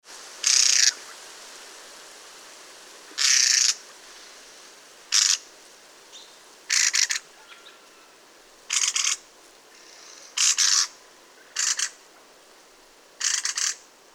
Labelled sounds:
Mistle Thrush (Turdus viscivorus)
- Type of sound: call
- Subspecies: viscivorus
- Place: Gmina Ruda-Huta (near Hniszów), chełmski, Lubelskie, Poland
- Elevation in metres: 170
- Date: 2021-01-01 13:00
- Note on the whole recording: bird defending mistletoes against other birds